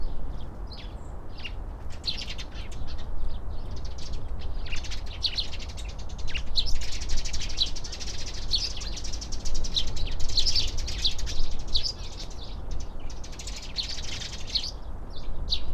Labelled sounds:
Eurasian Tree Sparrow (Passer montanus)
- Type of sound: call, flight call, wing beats
- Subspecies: montanus
- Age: adult
- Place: Bempton Cliffs, East Riding of Yorkshire, England, United Kingdom
- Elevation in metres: 90
- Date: 2019-12-13 08:32
- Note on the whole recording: Tree sparrow call ... not filtered ... SASS ... background noise ... birds flocking in bushes near reception ... some wind blast ... taken from extended recording